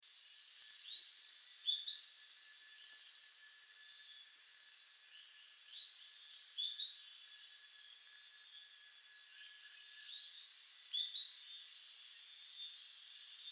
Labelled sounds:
Ochre-cheeked Spinetail (Synallaxis scutata)
- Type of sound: dawn song
- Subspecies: whitii
- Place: Refugio Volcanes, Samaipata, Florida, Santa Cruz Department, Bolivia
- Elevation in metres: 1000
- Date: 2021-11-23 05:14